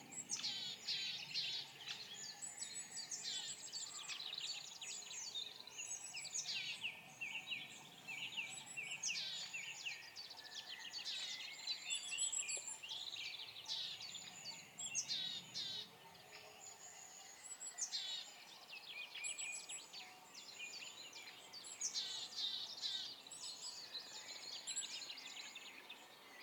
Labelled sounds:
Willow Tit (Poecile montanus)
- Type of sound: call
- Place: Arrondissement de Saint-Claude (near Longchaumois), Jura, Bourgogne-Franche-Comté, France
- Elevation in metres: 900
- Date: 2022-06-01 06:30